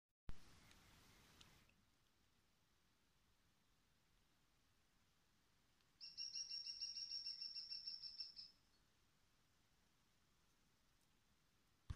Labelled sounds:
Lesser Spotted Woodpecker (Dryobates minor)
- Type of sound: song
- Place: Dosolo, Provincia di Mantova, Lombardia, Italy
- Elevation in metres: 20
- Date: 2017-03-26 14:30